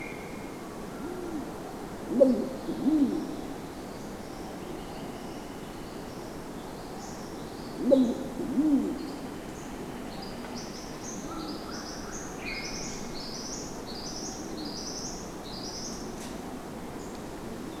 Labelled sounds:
Wompoo Fruit Dove (Ptilinopus magnificus)
- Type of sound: call
- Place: Whian Whian, Lismore City Council, New South Wales, Australia
- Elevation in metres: 300
- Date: 2021-06-14 06:30